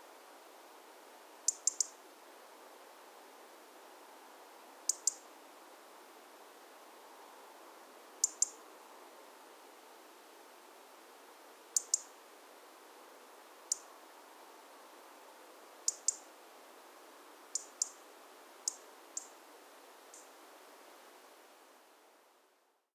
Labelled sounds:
European Robin (Erithacus rubecula)
- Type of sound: call